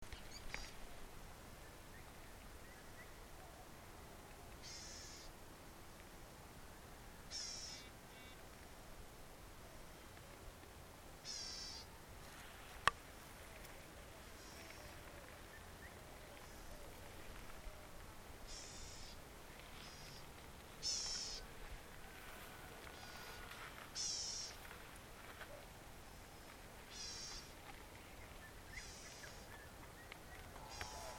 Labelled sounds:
White-lored Gnatcatcher (Polioptila albiloris)
- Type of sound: call
- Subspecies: albiloris
- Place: San Antonio de Oriente, Francisco Morazán Department (Zamorano Univ. Finca Agroecológica), Honduras
- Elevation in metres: 750
- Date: 2019-07-22 08:00
- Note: This species is a common resident at this locality